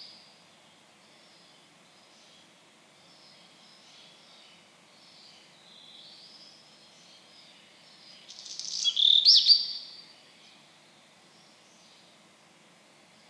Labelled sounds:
Black Redstart (Phoenicurus ochruros)
- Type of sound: nocturnal flight call